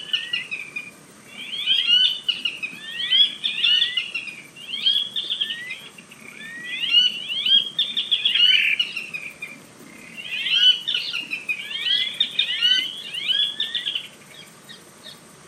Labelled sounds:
Blackish Rail (Pardirallus nigricans)